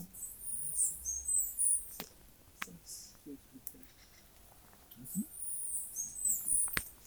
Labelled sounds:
Chestnut-capped Brushfinch (Arremon brunneinucha)
- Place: Bochojbo Alto, Zinacantán, Chiapas, Mexico
- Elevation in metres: 2400
- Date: 2021-07-03 09:00